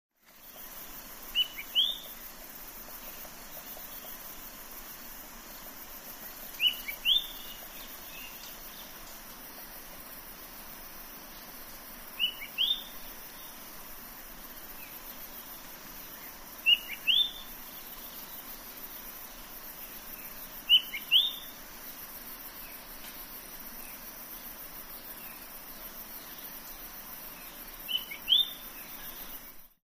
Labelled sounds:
Ansorge's Greenbul (Eurillas ansorgei)
- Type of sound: song
- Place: Buhoma, Bwindi Impenetrable Forest, Uganda
- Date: 2022-06-25 15:00